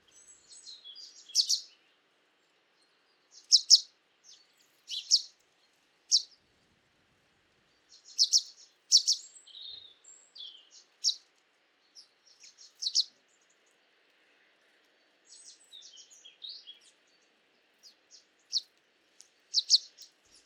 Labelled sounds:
Sudan Golden Sparrow (Passer luteus)
- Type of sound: call
- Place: Arrondissement de Quimper (near Île-de-Sein), Finistère, Bretagne, France
- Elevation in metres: 10
- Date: 2023-10-05 19:30